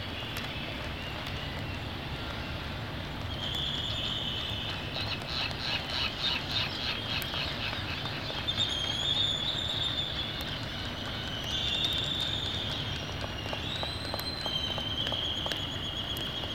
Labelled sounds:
Laysan Albatross (Phoebastria immutabilis)